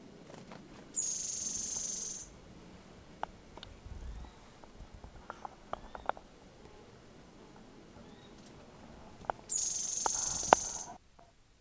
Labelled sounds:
White-sided Flowerpiercer (Diglossa albilatera)
- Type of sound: trill